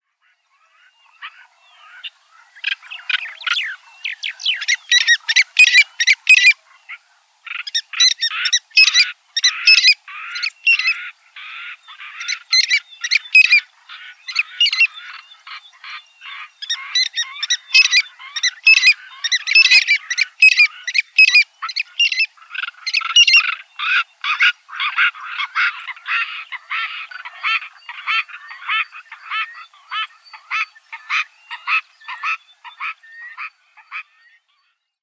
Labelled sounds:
Orange River Francolin (Scleroptila gutturalis)
- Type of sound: call
- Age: adult
- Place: Ditsobotla Local Municipality (near Dupperspos), Ngaka Modiri Molema, North West, South Africa
- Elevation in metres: 1400
- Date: 2020-11-20 05:30
- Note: This was in a flat, open area with very short grass. Very noisy clip. Starts off Northern Black Korhaan, then followed by the Orange River Francolins. Towards the end the Northern Black Korhaans call again. Amplification Peak -3.0dB, Noise Reduction 6dB, Spectral delete applied